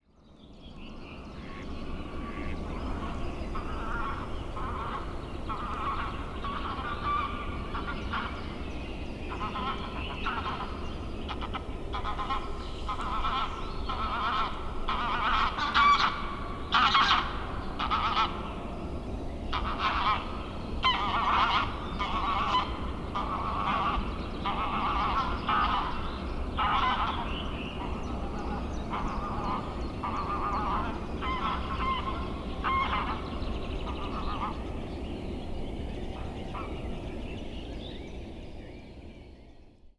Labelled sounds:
Greylag Goose (Anser anser)
- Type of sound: call, duet, flight call
- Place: Tarnowa Łąka - Fields, leszczyński, Greater Poland Voivodeship, Poland
- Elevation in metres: 80
- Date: 2022-04-19 5:54
- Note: A pair of birds flying towards a copse from a field, then circling it and returning back to the field. No edits. Zoom F3 + Rode NTG5